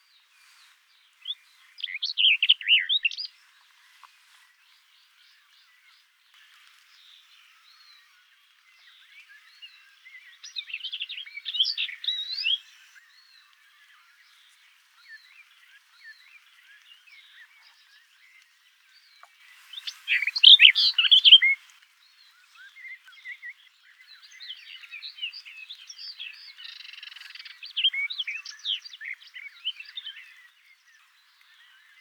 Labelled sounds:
Barred Warbler (Curruca nisoria)
- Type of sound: call, song
- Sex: male
- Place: Băneasa, Orașul Băneasa, Județul Constanța, Romania
- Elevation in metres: 90
- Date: 2014-06-21 15:30